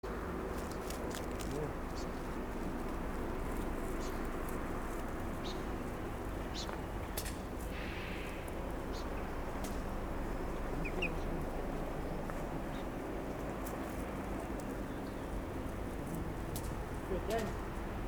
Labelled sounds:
Pin-tailed Snipe (Gallinago stenura)
- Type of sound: flight call
- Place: Purovsky District, Yamalo-Nenets Autonomous Okrug, Russian Federation
- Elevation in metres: 60
- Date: 2018-06-05 19:30